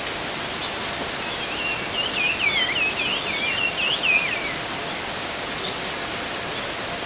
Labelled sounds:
Brown-cheeked Fulvetta (Alcippe poioicephala)
- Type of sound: song
- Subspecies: poioicephala
- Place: Blue Mormon Hotel, Bhimashankar, India
- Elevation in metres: 1000
- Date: 2011-01-08 17:19
- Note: Habitat: Grassy patch with cottages next to forest